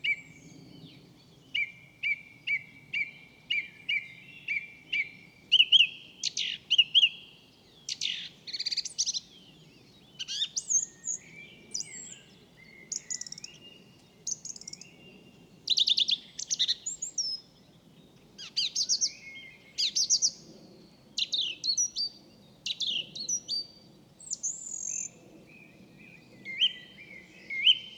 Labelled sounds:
Song Thrush (Turdus philomelos)
- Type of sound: song